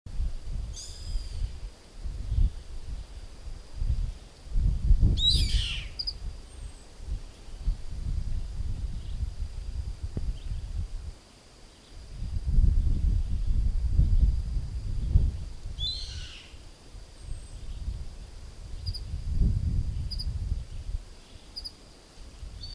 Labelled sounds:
Yellow-headed Caracara (Milvago chimachima)
- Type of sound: song
- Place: Atibaia, São Paulo, Brazil
- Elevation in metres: 900
- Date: 2012-11-19 08:30